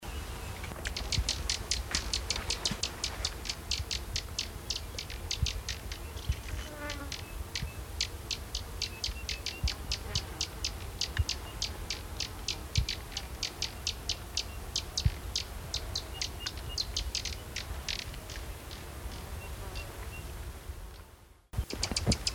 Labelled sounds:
Lesser Violetear (Colibri cyanotus)
- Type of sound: call
- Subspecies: cyanotus
- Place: Magdalena: San Lorenzo ridge, Sierra Nevada de Santa Marta, Colombia
- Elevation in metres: 2280
- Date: 2007-02-02 10:00
- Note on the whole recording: Open slope with terrestrial bromeliads near humid forest. Apparently the only species present were this and Metallura tyrianthina. Krabbe (2008) cut 3. Tape reference: B 390-407